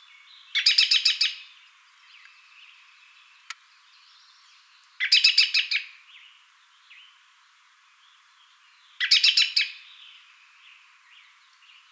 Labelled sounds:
American Robin (Turdus migratorius)
- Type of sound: call